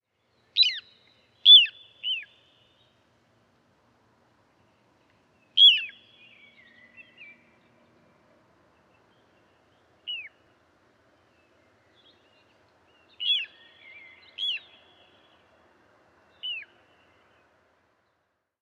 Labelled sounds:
Little Ringed Plover (Charadrius dubius)
- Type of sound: alarm call
- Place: Obbola, Umeå, Västerbottens län, Sweden
- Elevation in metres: 10
- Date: 2021-06-21 22:00